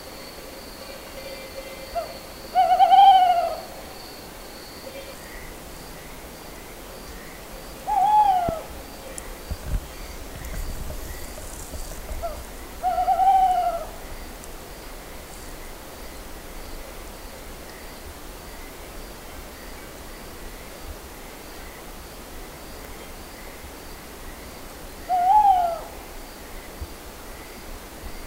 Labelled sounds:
Tawny Owl (Strix aluco)
- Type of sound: song